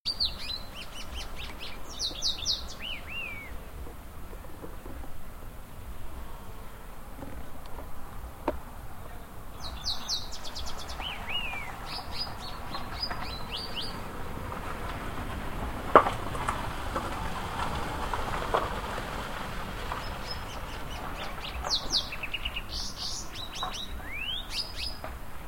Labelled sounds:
African Pied Wagtail (Motacilla aguimp)
- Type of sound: song
- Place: CBU campus, Kitwe, Copperbelt, Zambia
- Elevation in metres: 1200
- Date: 2013-10-27 12:00
- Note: incomplete song, given from car roof in the shade, at perhaps 5m distance